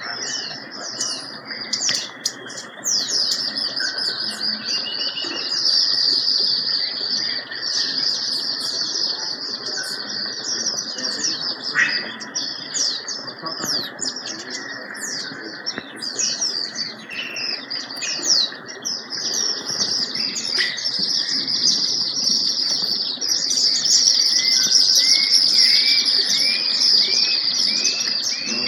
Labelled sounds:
Grey-rumped Swift (Chaetura cinereiventris)
- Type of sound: flight call